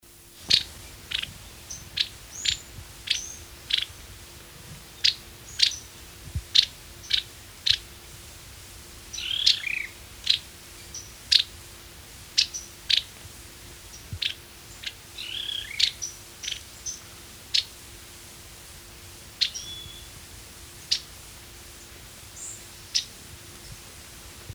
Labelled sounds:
Grey-and-gold Warbler (Myiothlypis fraseri)
- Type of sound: call
- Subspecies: fraseri
- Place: El Oro: El Cubo, Arenillas Ecological Reserve, Ecuador
- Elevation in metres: 30
- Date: 2002-08-04